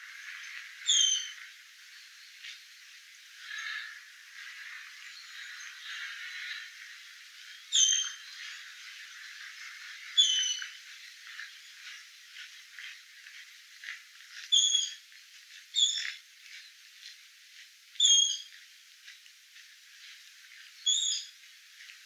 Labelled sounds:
Water Rail (Rallus aquaticus)
- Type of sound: call
- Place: Westbroek, De Bilt, Utrecht, Netherlands
- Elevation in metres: 0
- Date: 2017-11-17 14:38